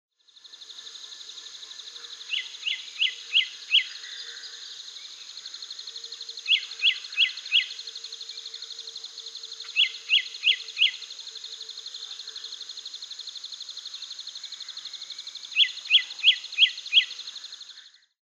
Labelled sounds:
Long-billed Forest Warbler (Artisornis moreaui)
- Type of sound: song
- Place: East Usambara forest and tea plantation area, Tanga, Tanzania
- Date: 2019-11-04 06:30